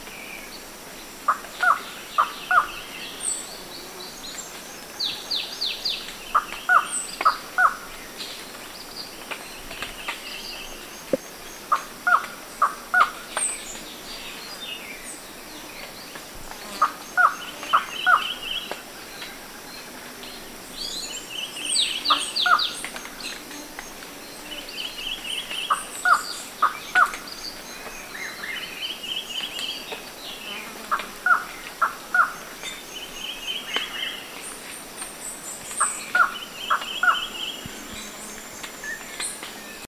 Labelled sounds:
Manu Antbird (Cercomacra manu)
- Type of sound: song